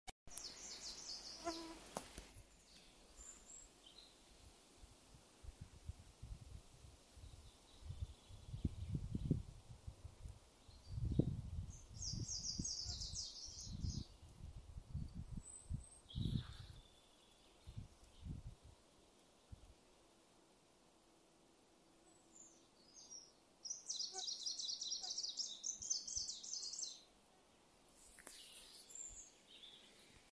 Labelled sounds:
Greenish Warbler (Phylloscopus trochiloides)
- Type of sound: song
- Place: Joensuu, Repokallio, Finland
- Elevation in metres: 90
- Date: 2018-05-22 13:30
- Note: The recording has not been modified. Habitat: a very dense forest, consisting mainly of deciduous trees, birches and willows. A lot of shrubs and young trees. Very hard to walk around, because of the thick vegetation. Behaviour: bird spent most of its time singing in the canopy of the older trees. Sometimes it came a little closer to the ground, but not very often. Although the reason might be that it had noticed me. Weather: very sunny and clear